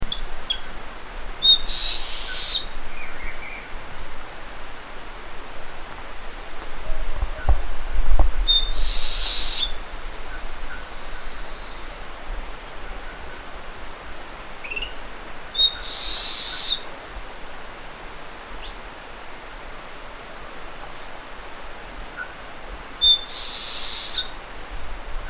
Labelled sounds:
Ochre-rumped Antbird (Drymophila ochropyga)
- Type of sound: song
- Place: Macaé de Cima, Nova Friburgo, RJ, Brazil
- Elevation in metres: 1300
- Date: 2014-10-04 10:35
- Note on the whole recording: Natural song from bird moving through bamboo thicket along roadside on way up to hilltop house